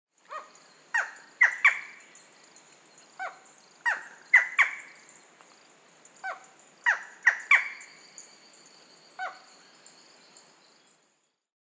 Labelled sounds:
Barred Forest Falcon (Micrastur ruficollis)
- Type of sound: song
- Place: Paraibuna, São Paulo, Brazil
- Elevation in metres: 800
- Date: 2013-09-23 17:30